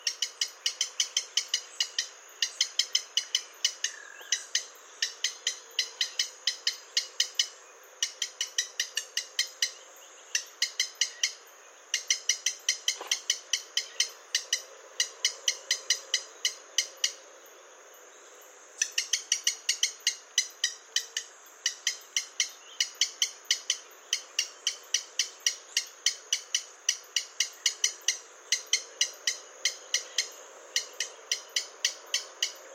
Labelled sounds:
Antioquia Wren (Thryophilus sernai)
- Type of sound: alarm call
- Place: Km 3 via Bolombolo - Concordia, Cauca Valley, Antioquia, Colombia
- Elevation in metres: 650
- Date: 2017-01-07 07:30